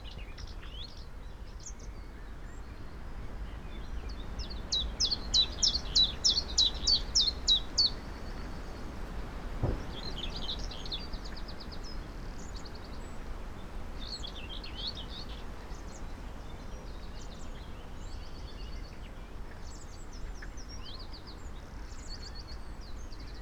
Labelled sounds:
Common Chiffchaff (Phylloscopus collybita)